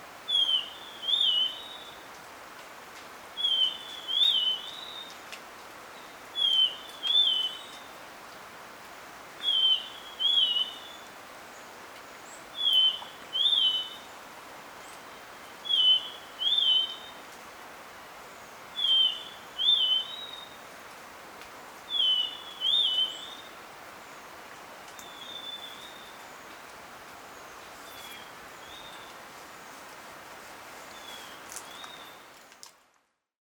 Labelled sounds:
Grey-streaked Honeyeater (Ptiloprora perstriata)